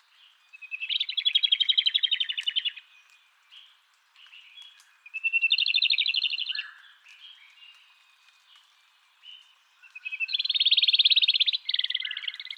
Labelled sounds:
Rufous-tailed Robin (Larvivora sibilans)
- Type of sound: song